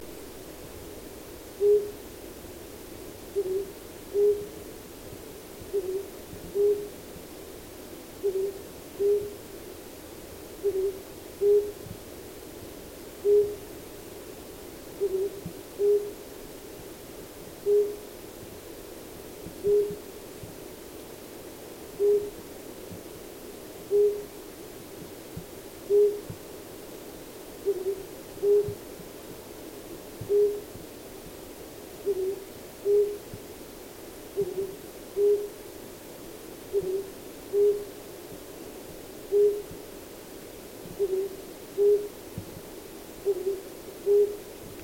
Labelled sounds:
Flammulated Owl (Psiloscops flammeolus)
- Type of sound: call
- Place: Buckhorn Campground, San Gabriel Mountains, Los Angeles County, California, United States
- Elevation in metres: 2000
- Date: 2014-05-28 22:02
- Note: Natural vocalizations on a north-facing slope with Jeffrey pine, white fir, incense cedar, sugar pine, and white alder. The bird was perched near the top of a Jeffrey pine about 20 meters above the ground. Equipment: Olympus LS-10S with a Telinga 22 inch dish and a Sennheiser ME62 microphone. Modifications to the file: cropped slightly